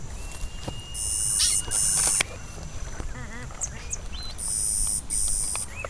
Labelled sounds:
Yellow-browed Sparrow (Ammodramus aurifrons)
- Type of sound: call, song
- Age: adult
- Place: Aruanã - GO (near Aruanã), Aruanã, Goiás, Brazil
- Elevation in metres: 260
- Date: 2024-03-22 9:15
- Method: in the hand